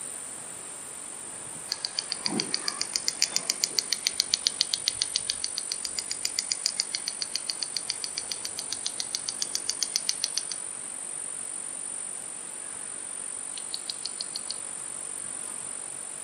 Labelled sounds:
Wren-like Rushbird (Phleocryptes melanops)
- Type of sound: song
- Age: adult
- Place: Mostardas, Rio Grande do Sul, Brazil
- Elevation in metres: 10
- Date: 2021-11-09 11:13